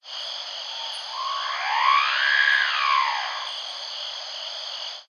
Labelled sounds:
Wattled Guan (Aburria aburri)
- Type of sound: song
- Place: Tarapoto tunnel road, San Martín, Peru
- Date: 2008-01-03 08:00
- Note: ID certainty 100%. (Archiv. tape 525 side A track 110 seq. A)